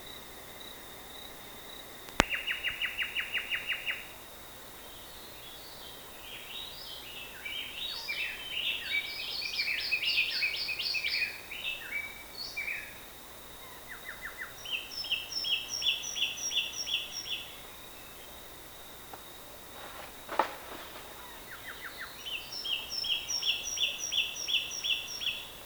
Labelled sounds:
Sepia-brown Wren (Cinnycerthia olivascens)
- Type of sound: call, song
- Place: AICA La Patasola, Vereda Boquía, Salento, Quindio, Colombia
- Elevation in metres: 2300
- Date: 2010-03-22 06:30